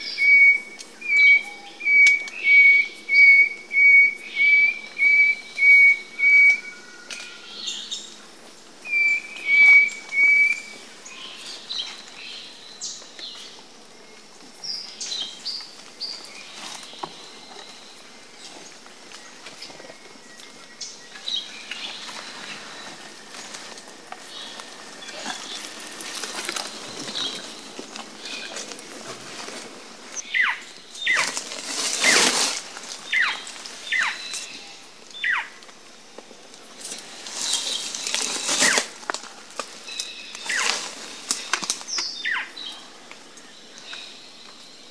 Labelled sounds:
Rondonia Bushbird (Clytoctantes atrogularis)